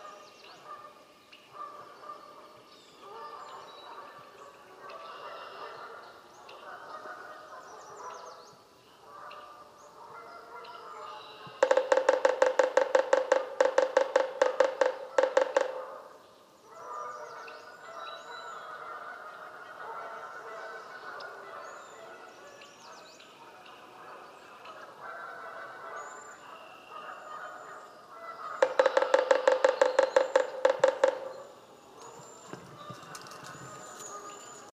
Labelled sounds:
Yellow-bellied Sapsucker (Sphyrapicus varius)
- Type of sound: drumming